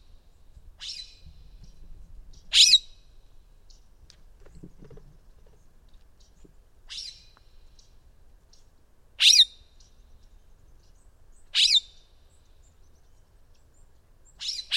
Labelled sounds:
Woodhouse's Scrub Jay (Aphelocoma woodhouseii)
- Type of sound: call